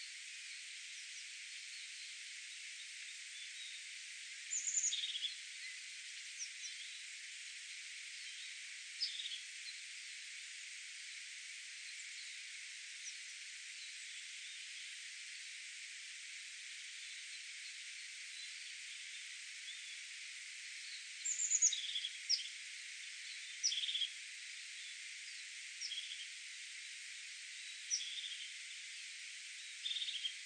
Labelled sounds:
European Crested Tit (Lophophanes cristatus)
- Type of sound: call